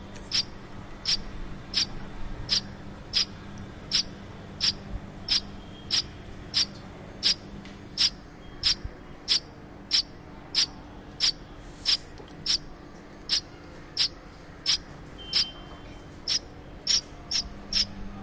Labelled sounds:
Dusky Crag Martin (Ptyonoprogne concolor)
- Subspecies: concolor
- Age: juvenile
- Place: Pune, Pune, Maharashtra, India
- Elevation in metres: 600
- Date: 2007-01-05 10:51